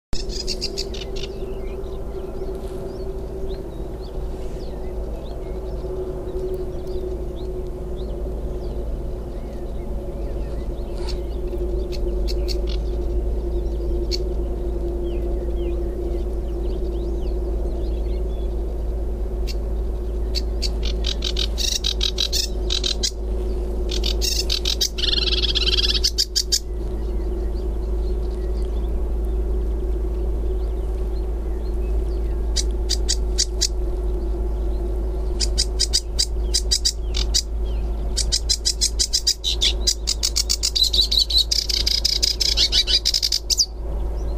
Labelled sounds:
Sedge Warbler (Acrocephalus schoenobaenus)
- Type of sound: song
- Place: Mykolaivs'kyi district, Lviv Oblast, Ukraine
- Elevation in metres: 240
- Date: 2017-05-11 20:30
- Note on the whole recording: Water-meadow in the valley of the river Dnister